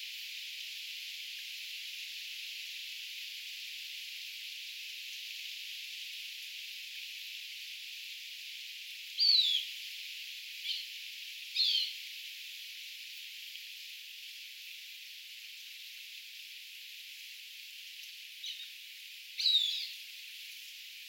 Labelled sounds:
Cooper's Hawk (Accipiter cooperii)
- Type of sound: call
- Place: Arvada, Jefferson County, Colorado, United States
- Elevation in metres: 1700
- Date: 2014-08-08 16:00
- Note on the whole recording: I observed 3 immature Cooper's Hawks in close proximity to each other in a cottonwood tree overhanging Van Bibber Creek. The recording was heavily edited to remove creek and traffic noise, as well as hum from overhead electric lines